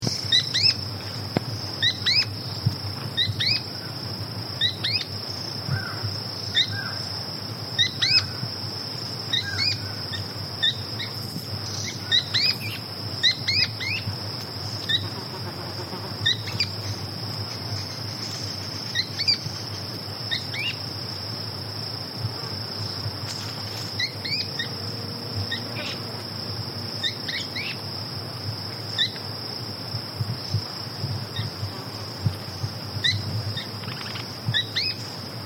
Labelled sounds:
Azara's Spinetail (Synallaxis azarae)
- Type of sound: call, song
- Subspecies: samaipatae
- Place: Río Yahuayhua, Chuquisaca, Bolivia
- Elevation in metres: 1000
- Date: 1992-03-16
- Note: Midday